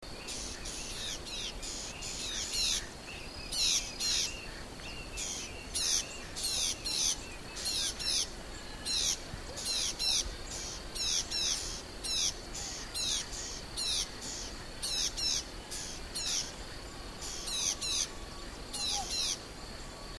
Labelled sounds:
Rattling Cisticola (Cisticola chiniana)
- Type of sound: alarm call
- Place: Caia, Sofala, Mozambique
- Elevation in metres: 30
- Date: 2012-04-25
- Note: Pair making alarm call due to my presence. In villages and cultivated area